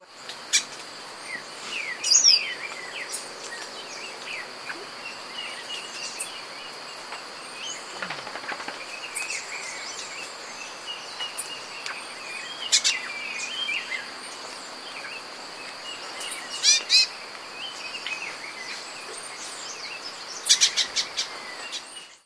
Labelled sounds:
Yellow-bellied Siskin (Spinus xanthogastrus)
- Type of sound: call
- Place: Memorias del Bosque, Alejandría, Antioquia, Colombia
- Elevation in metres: 1700
- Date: 2020-04-04 06:45